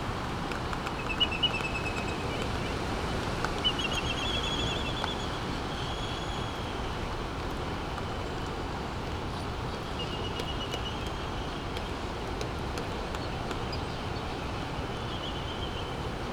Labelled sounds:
Laysan Albatross (Phoebastria immutabilis)
- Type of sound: display